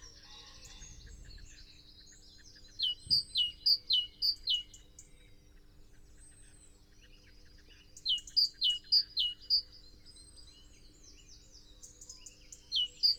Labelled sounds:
Great Tit (Parus major)